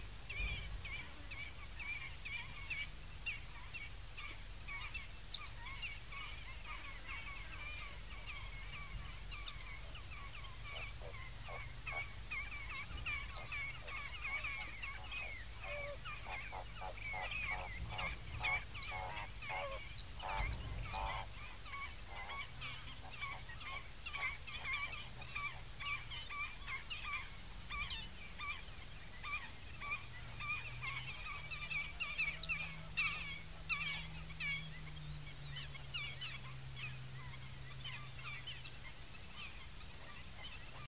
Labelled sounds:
Western Yellow Wagtail (Motacilla flava)
- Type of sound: call